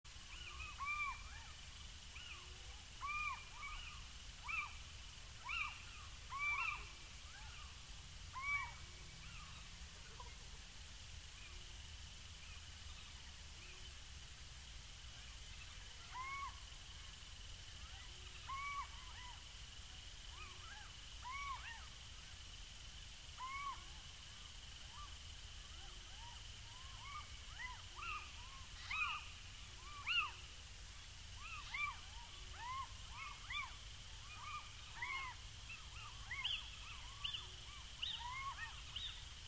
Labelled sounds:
Little Owl (Athene noctua)
- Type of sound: call, song
- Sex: female, male
- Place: dehesa puñana, puebla del río, sevilla, andalucía, Spain
- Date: 2016-02-08
- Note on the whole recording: Parte 10 de 10. Songscape de mochuelo. Este paraje es de carácter privado por lo cual no es muy frecuentado por la gente, una de las razones de que sea uno de los lugares de Sevilla y Huelva más ricos en rapaces nocturnas. También se pueden observar gran cantidad de rastros y evidencias de micromamíferos, otro motivo de tal abundancia de estrigiformes. La finca consta de dos partes, una que se explota agrariamente y otra que tan sólo tiene cierta cantidad de ganado extensivo. Hay grandes y añosos pies de acebuche que proporcionan cobijo a los abundantes mochuelos que se escuchan en este audio (éstos árboles y los olivos domésticos de gran edad cultivados en régimen no intensivo son de su marcada preferencia). Los troncos están rodeados de macizos de matorral, sobre todo lentiscos, que las vacas mantienen controlados mediante su pastar haciendo que se formen islas de arbustos y claros entre ellas. También hay una zona rica en plantas aromáticas como tomillo aceitunero y romero. El songscape está tomado desde antes del anochecer hasta poco después del crepúsculo, momento en que se produce el relevo de los sonidos del día a los de la noche. Al principio las vocalizaciones de los mochuelos no son tan abundantes, pero justo después de anochecer alcanzan su punto álgido para disminuír en la última parte del audio de nuevo, cuando las aves tras haber marcado su territorio y establecido o reforzado sus vínculos de pareja salen a buscar comida. El paisaje sonoro lo comparten con los clásicos sonidos del anochecer en este ecosistema y época, o sea, las llamadas que producen las currucas capirotadas, mirlos y petirrojos antes de acomodarse para el sueño. En la última parte del songscape se escucha el grillo topo cantando destempladamente por las bajas temperaturas que reinan aún en la noche que si bien son demasiado altas para la época no lo son aún lo suficiente como para la óptima vida de estos insectos